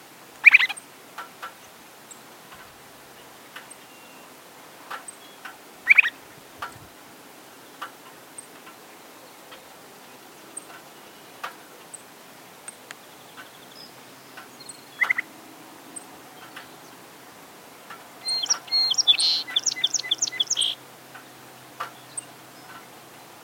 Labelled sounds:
Upland Sandpiper (Bartramia longicauda)
- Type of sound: call